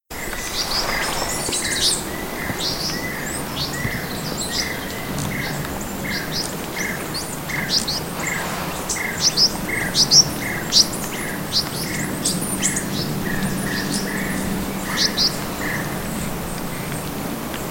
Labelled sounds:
Tawny-breasted Tinamou (Nothocercus julius)
- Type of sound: song
- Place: Cajamarca, Tolima, Colombia
- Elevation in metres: 3200
- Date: 2013-03-20 13:00
- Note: OHM304, two individuals heard in forest